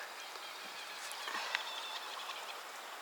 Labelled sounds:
Trindade Petrel (Pterodroma arminjoniana)
- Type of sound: flight call
- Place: Round Island, Mauritius
- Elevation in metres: 220
- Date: 2013-06-02 17:00
- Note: This is a recording of a hybrid Trindade X Kermadec Petrel